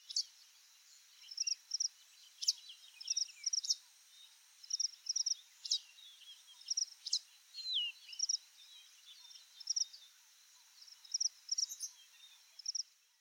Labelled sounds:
Long-legged Pipit (Anthus pallidiventris)
- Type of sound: call
- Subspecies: pallidiventris
- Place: Nsele, Kinshasa, Congo (Democratic Republic)
- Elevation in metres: 280
- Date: 2016-05-28 06:30
- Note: In a field with short grass. Different from XC319094